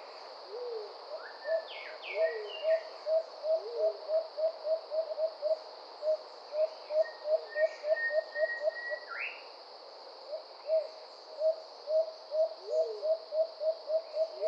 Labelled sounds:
White-eared Brown Dove (Phapitreron leucotis)
- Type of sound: song